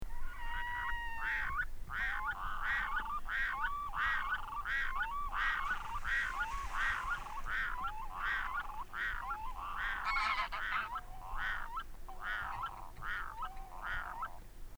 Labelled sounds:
Red-throated Loon (Gavia stellata)
- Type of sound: call
- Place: Scalloway, Shetland Islands, Scotland, United Kingdom
- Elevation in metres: 20
- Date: 2022-08-12 07:30
- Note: Calls from some of 12 birds present; also Greylag Goose